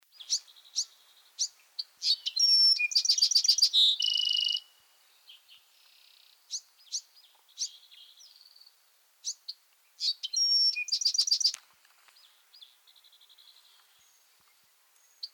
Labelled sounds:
Bewick's Wren (Thryomanes bewickii)
- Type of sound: song
- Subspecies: eremophilus
- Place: Hunter Mountain, Death Valley National Park, Inyo County, United States
- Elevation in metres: 2000
- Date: 2000-05-21 08:15
- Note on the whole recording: some wind problems; interval altered at 1:30 with equipment problem affecting that one song